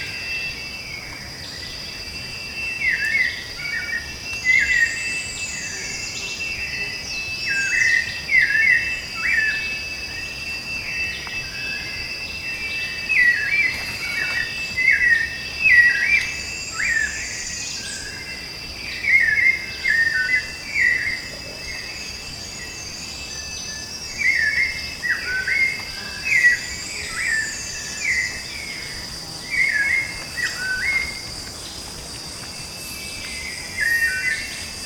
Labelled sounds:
White-necked Thrush (Turdus albicollis)
- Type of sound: song